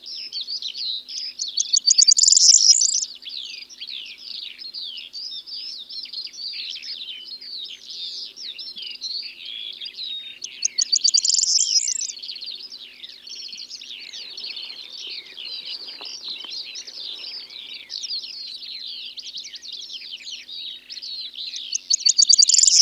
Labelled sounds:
Corn Bunting (Emberiza calandra)
- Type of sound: song